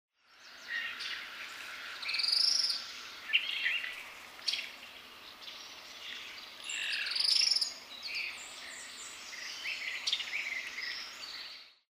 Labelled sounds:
Tropical Kingbird (Tyrannus melancholicus)
- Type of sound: call
- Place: by bridge on Bridge Road, Tubac, Arizona, United States
- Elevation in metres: 950
- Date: 2015-05-06 06:54
- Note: on top of large cottonwood tree